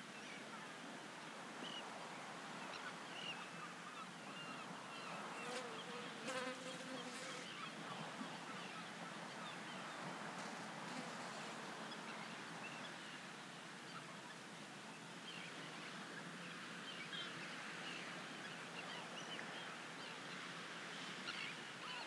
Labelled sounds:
Sandwich Tern (Thalasseus sandvicensis)
- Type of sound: flight call